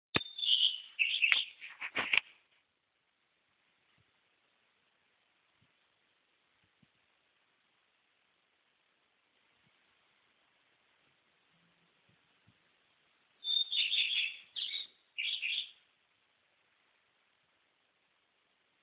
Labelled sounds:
Common Redstart (Phoenicurus phoenicurus)
- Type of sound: song
- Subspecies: phoenicurus
- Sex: male
- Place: Busto Arsizio, Province of Varese, Lombardy, Italy
- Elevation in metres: 220
- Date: 2013-06-06 03:30